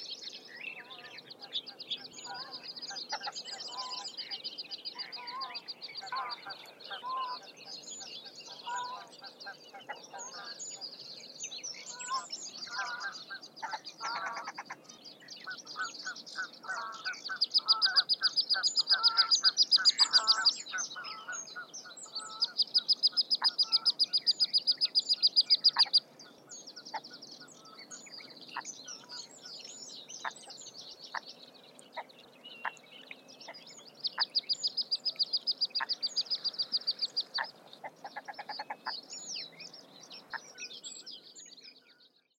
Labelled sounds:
Common Shelduck (Tadorna tadorna)